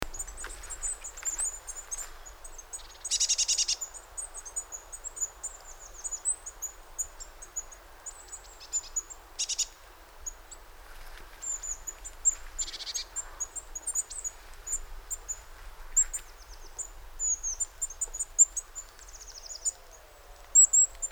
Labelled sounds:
Coal Tit (Periparus ater)
- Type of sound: call
- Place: Białuty, Działdowo County, Warmian-Masurian Voivodeship, Poland
- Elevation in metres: 180
- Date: 2017-11-24 08:30
- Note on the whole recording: Feeding birds - 2 Coal Tit, 2 Willow Tit, 1 Blue Tit, in a young coniferous forest